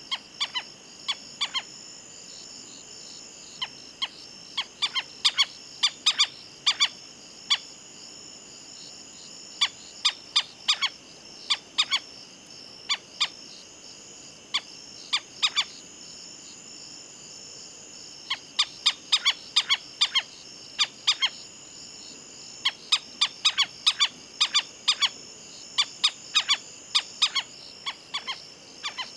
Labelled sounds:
Little Owl (Athene noctua)
- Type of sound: call